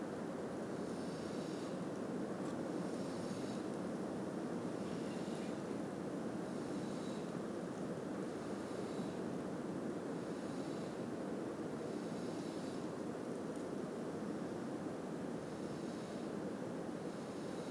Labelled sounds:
Western Barn Owl (Tyto alba)